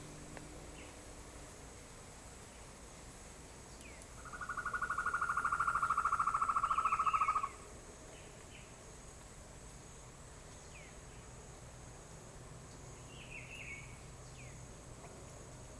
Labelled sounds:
Masked Antpitta (Hylopezus auricularis)
- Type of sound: song